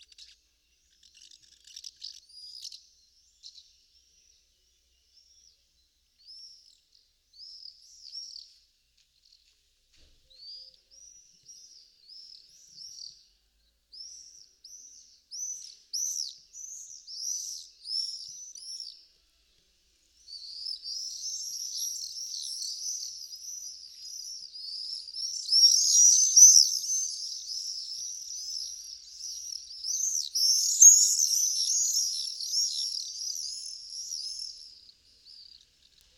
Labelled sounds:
Common Swift (Apus apus)
- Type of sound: flight call